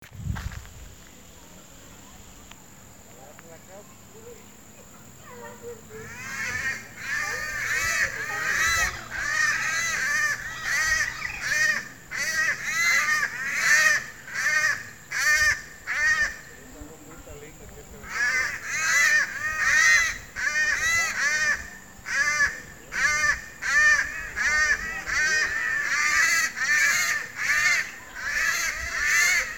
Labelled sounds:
Cuban Palm Crow (Corvus minutus)
- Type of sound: call
- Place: Najasa, Camagüey, Cuba
- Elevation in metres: 110
- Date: 2018-10-24 09:12
- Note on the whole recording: Small flock of 8, heard and seen along the side of the road